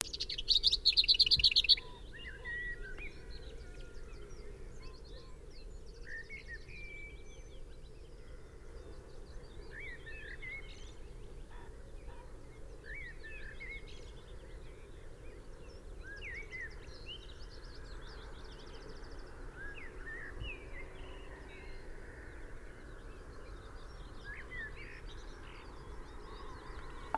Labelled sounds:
Lesser Whitethroat (Curruca curruca)
- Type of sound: song
- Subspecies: curruca
- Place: Ryedale District (near West Lutton), North Yorkshire, England, United Kingdom
- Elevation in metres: 100
- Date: 2018-04-27 07:09